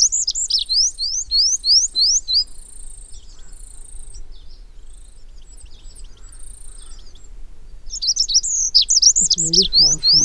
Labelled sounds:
Olive-backed Pipit (Anthus hodgsoni)
- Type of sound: song